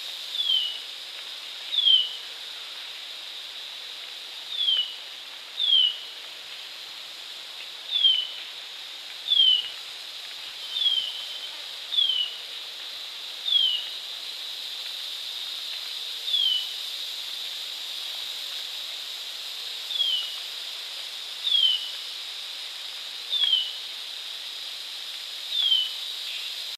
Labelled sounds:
Alagoas Antwren (Myrmotherula snowi)
- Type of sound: song